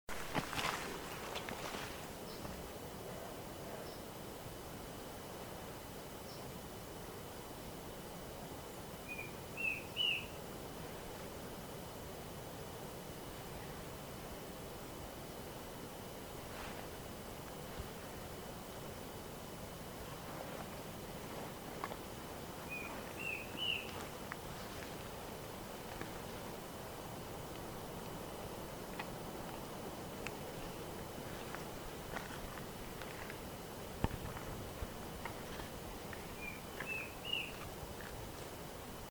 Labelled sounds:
Cundinamarca Antpitta (Grallaria kaestneri)
- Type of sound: song
- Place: Farallones de Medina (Cundinamarca), Colombia
- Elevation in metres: 1900
- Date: 2011-02-06 08:00